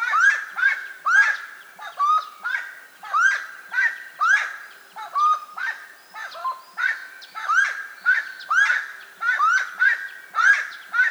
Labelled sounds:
Slaty-breasted Wood Rail (Aramides saracura)